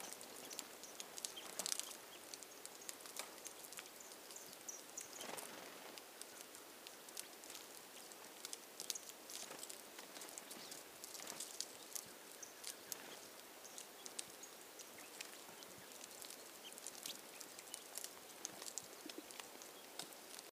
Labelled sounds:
Red Crossbill (Loxia curvirostra)
- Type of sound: flight call